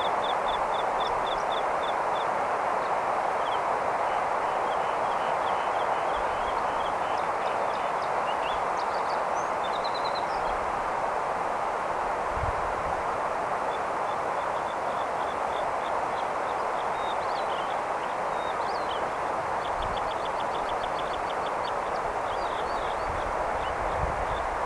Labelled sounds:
Bluethroat (Luscinia svecica)
- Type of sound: song